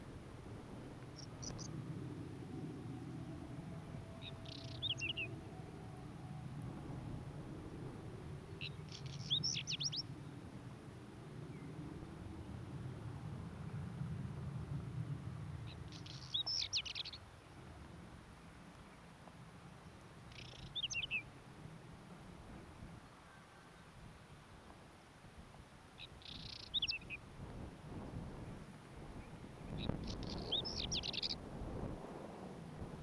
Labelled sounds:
Whinchat (Saxicola rubetra)
- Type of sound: song
- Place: Gmina Trzebinia, Chrzanów County, Lesser Poland Voivodeship, Poland
- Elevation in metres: 420
- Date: 2022-04-27 08:30